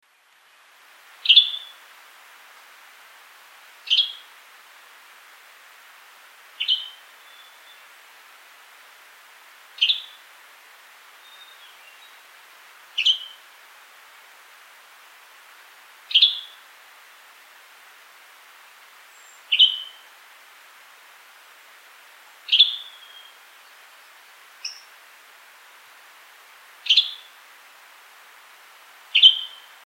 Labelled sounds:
Western Tanager (Piranga ludoviciana)
- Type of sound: call, song
- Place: Tamanawas Falls Loop Trail, Mount Hood NF, Hood River County, Oregon, United States
- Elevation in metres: 1100
- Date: 2018-07-07 13:49